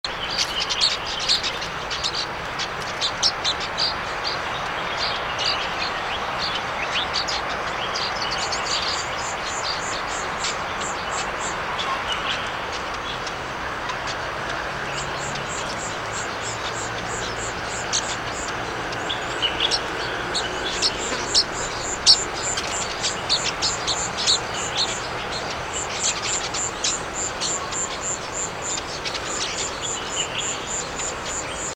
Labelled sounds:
Bronze Mannikin (Spermestes cucullata)
- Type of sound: call
- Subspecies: cucullata
- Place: Parc national de Bamako, Mali
- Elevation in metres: 360
- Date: 2015-10-10 08:25